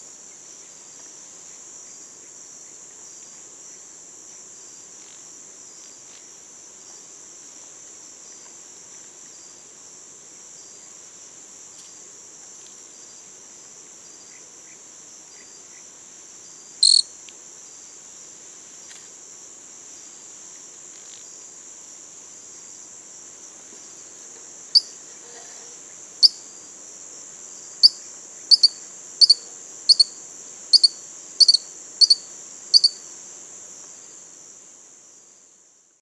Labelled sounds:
Short-tailed Pygmy Tyrant (Myiornis ecaudatus)